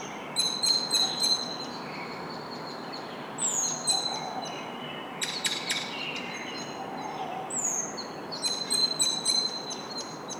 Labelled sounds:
Chinese Blackbird (Turdus mandarinus)